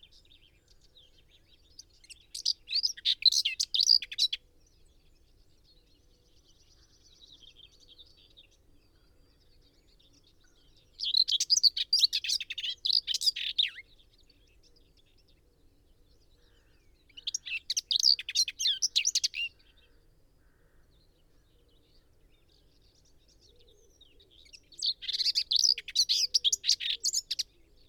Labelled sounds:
Common Whitethroat (Curruca communis)
- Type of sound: song